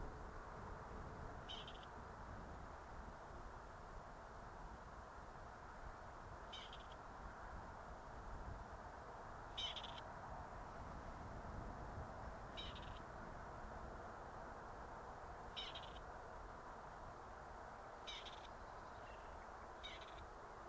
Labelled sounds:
Grey Partridge (Perdix perdix)
- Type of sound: song